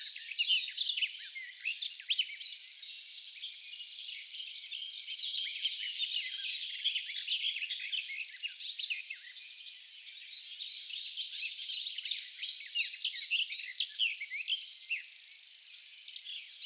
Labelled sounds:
Common Grasshopper Warbler (Locustella naevia)
- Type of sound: song
- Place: Hersfeld-Rotenburg (near Wildeck), Kassel, Hessen, Germany
- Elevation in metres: 220
- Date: 2022-06-02 10:00